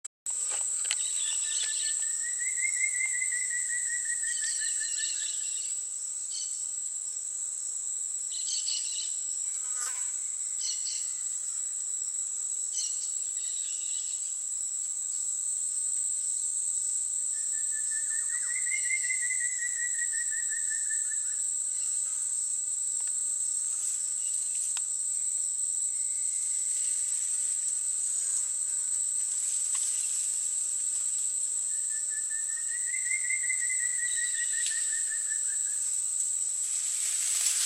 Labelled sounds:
Rufous-fronted Antthrush (Formicarius rufifrons)
- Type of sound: song
- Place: Ramal do Noca, Rio Branco, Acre, Brazil
- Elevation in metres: 200
- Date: 2016-02-27 10:55